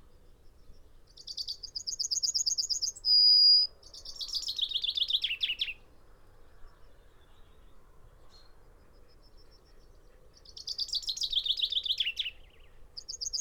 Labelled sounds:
Yellowhammer (Emberiza citrinella)
- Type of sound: song